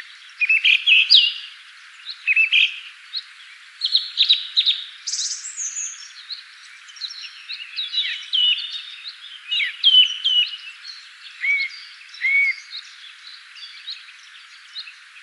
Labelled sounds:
Song Thrush (Turdus philomelos)
- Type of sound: song